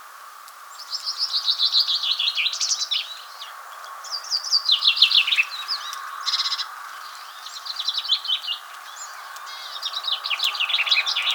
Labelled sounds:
Common Chaffinch (Fringilla coelebs)
- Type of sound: song